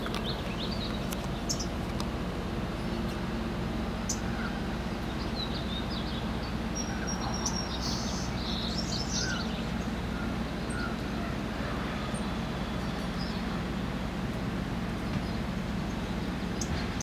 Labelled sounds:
MacGillivray's Warbler (Geothlypis tolmiei)
- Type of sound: call, song
- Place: Mountain View, Santa Clara County, California, United States
- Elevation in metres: 0
- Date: 2016-05-03 07:00
- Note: Male; a passage migrant